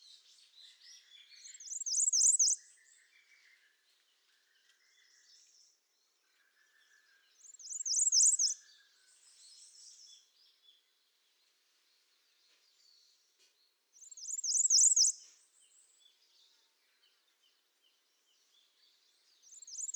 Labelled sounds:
Ijima's Leaf Warbler (Phylloscopus ijimae)